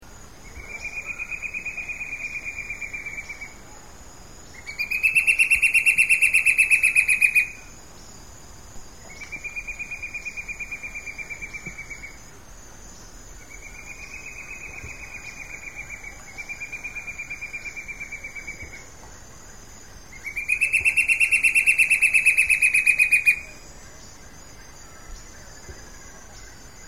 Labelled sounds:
East Amazonian Fire-eye (Pyriglena leuconota)
- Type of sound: song
- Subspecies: maura
- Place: Florida, Noel Kempff Mercado NP, Santa Cruz, Bolivia
- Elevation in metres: 200
- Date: 1993-04-22